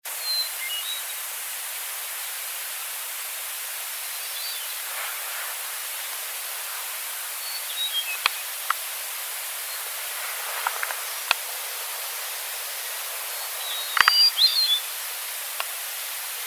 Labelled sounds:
Hermit Thrush (Catharus guttatus)
- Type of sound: call, song
- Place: Safety Lagoon Rd, Nome, AK, United States
- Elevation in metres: 5
- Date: 1999-06-13 24:15
- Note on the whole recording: Natural songs, unseen, upslope in willow thicket on rocky knoll above quarry (distant from mic). Several individuals. Apparently, the species is not expected here